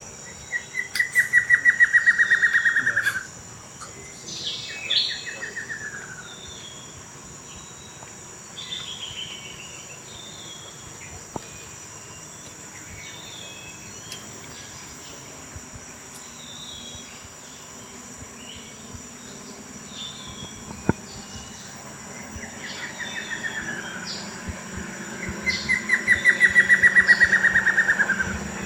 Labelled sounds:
Scarlet-rumped Trogon (Harpactes duvaucelii)
- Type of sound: song
- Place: Lower Kinabatangan River, Sabah, Borneo, Malaysia
- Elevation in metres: 0
- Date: 2009-07-15 07:40